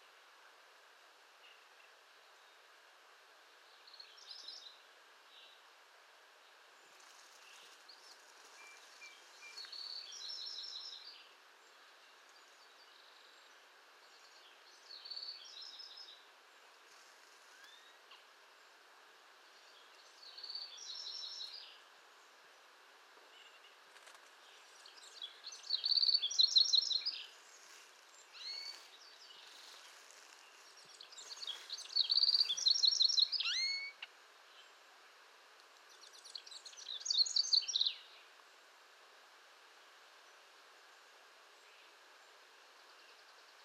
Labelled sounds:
Eared Quetzal (Euptilotis neoxenus)